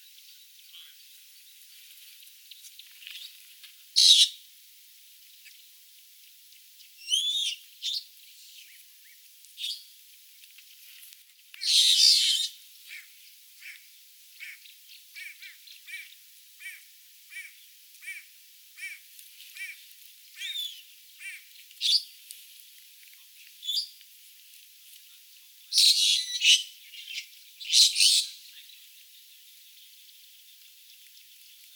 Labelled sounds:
Red-bellied Parrot (Poicephalus rufiventris)
- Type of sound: call